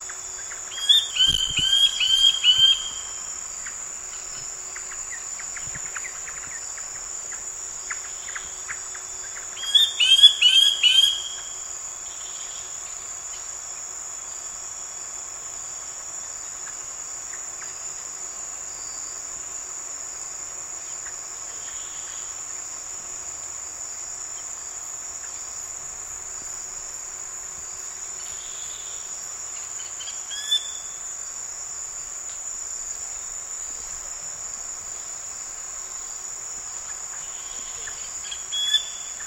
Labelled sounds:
Rufous Woodpecker (Micropternus brachyurus)
- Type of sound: song
- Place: Tabin Wildlife Preserve, Lahad Datu, Sabah, Malaysia
- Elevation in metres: 280
- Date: 2013-08-24 09:00